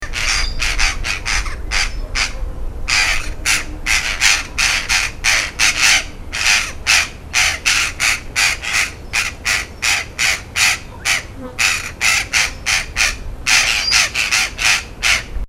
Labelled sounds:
Purplish Jay (Cyanocorax cyanomelas)
- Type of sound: alarm call
- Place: Santa Cruz de la Sierra, Provincia de Andrés Ibáñez, Santa Cruz, Bolivia
- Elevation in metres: 460
- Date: 2012-09-07 10:00